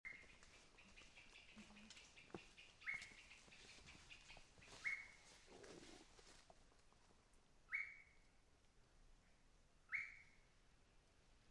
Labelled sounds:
Short-tailed Antthrush (Chamaeza campanisona)
- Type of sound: call
- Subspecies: boliviana
- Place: Refugio Los Volcanes, Santa Cruz, Bolivia
- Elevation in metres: 1100
- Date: 2016-09-05 17:00